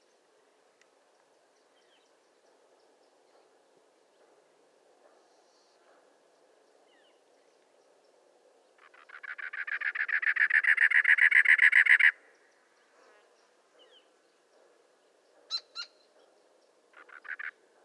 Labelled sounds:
Cactus Wren (Campylorhynchus brunneicapillus)